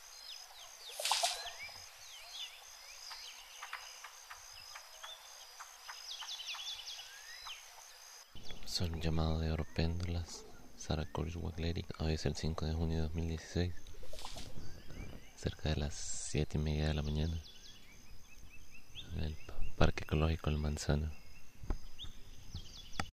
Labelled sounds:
Chestnut-headed Oropendola (Psarocolius wagleri)
- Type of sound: call